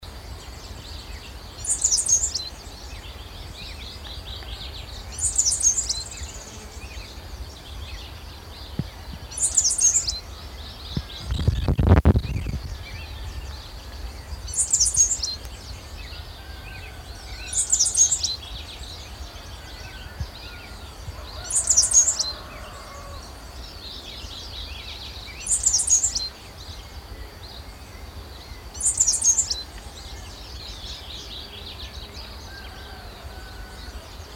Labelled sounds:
Dull-colored Grassquit (Asemospiza obscura)
- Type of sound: song
- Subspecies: pauper
- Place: Chimborazo: above (S) Huigra, Ecuador
- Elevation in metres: 1350
- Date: 2015-03-08 06:30
- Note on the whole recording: Small patch of semi-humid shrubbery in farmland